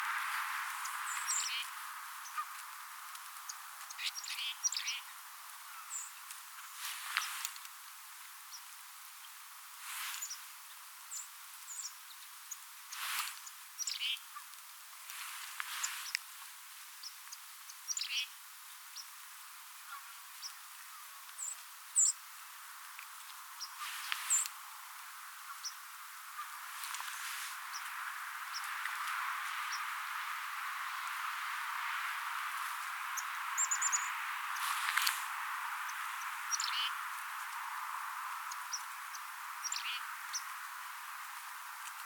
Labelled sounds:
Black-capped Chickadee (Poecile atricapillus)
- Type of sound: flight call
- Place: Sandy Hook, Monmouth Co., NJ, United States
- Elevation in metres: 0
- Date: 2022-01-28 08:00